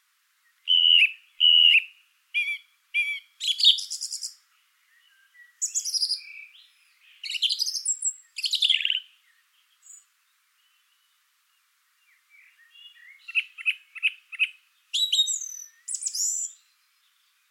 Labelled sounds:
Song Thrush (Turdus philomelos)
- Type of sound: song